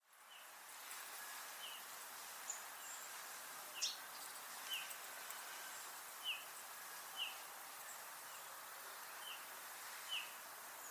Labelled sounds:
Eurasian Bullfinch (Pyrrhula pyrrhula)
- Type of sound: call
- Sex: female, male
- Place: Heiligenberganlage, Heidelberg, Germany
- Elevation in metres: 400
- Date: 2021-11-23 09:20